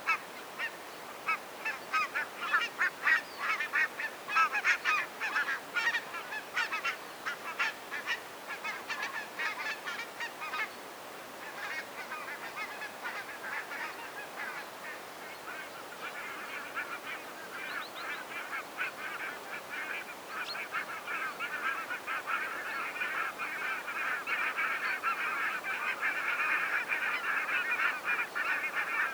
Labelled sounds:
Barnacle Goose (Branta leucopsis)
- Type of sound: flight call